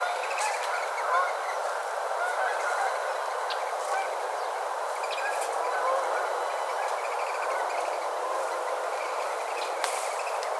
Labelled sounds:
Mourning Dove (Zenaida macroura)
- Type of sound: flight call
- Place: Ernest Oros Nature Preserve, Avenel, New Jersey, United States
- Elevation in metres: 0
- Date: 2020-01-08 07:30